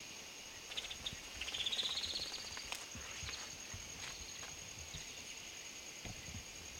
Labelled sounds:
Blue Cotinga (Cotinga nattererii)
- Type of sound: wing whir
- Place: Altos de Cerro Azul, Eastern Panama, Panama
- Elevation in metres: 850
- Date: 2011-02-11
- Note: sound made as male bird flew from tree overhead